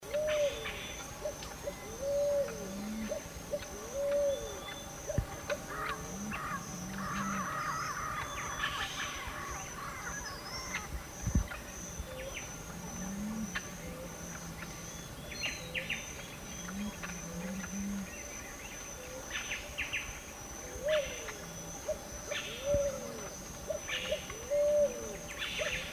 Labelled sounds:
Pale-vented Pigeon (Patagioenas cayennensis)
- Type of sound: song
- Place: Puerto Lopez, Meta, Colombia
- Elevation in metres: 170
- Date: 2013-03-06 09:00